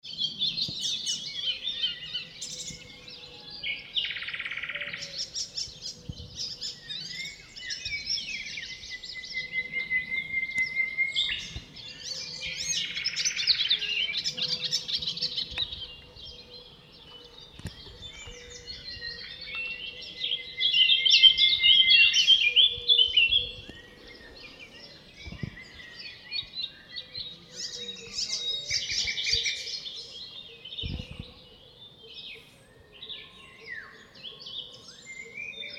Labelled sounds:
Icterine Warbler (Hippolais icterina)
- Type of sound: song
- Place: Gmina Goczałkowice-Zdrój (near Łąka), pszczyński, śląskie, Poland
- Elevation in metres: 260
- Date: 2017-05-23 12:00